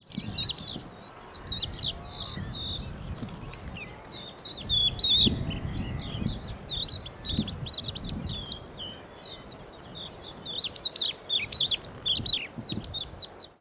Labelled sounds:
Crested Lark (Galerida cristata)
- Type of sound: song
- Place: Luz de Tavira, Tavira, Faro, Portugal
- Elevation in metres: 0
- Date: 2022-02-26 11:24